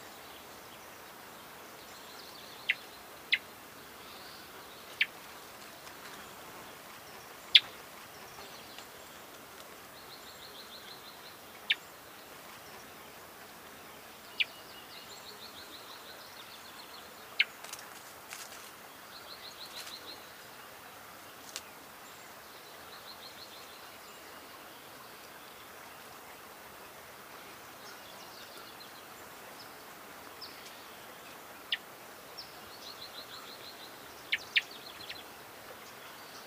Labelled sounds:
Hermit Thrush (Catharus guttatus)
- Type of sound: call